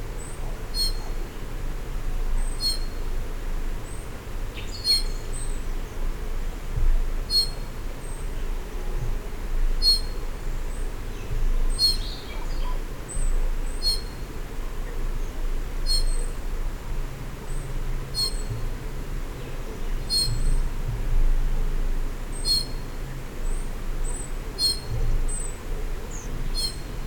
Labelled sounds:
Brown-backed Solitaire (Myadestes occidentalis)